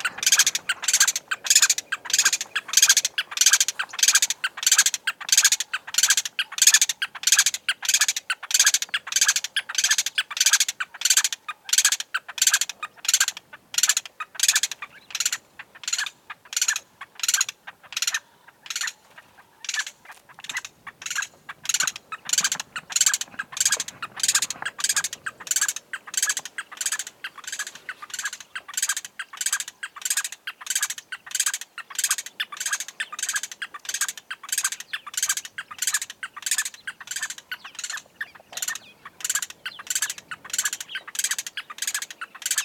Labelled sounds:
Usambiro Barbet (Trachyphonus usambiro)
- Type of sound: song